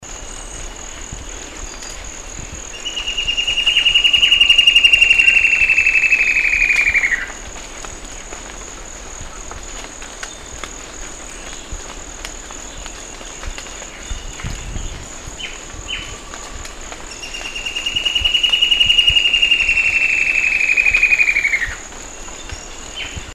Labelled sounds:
White-browed Antbird (Myrmoborus leucophrys)
- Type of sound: song
- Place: Itaituba, Para, Brazil
- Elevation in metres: 130
- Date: 2012-12-13 07:00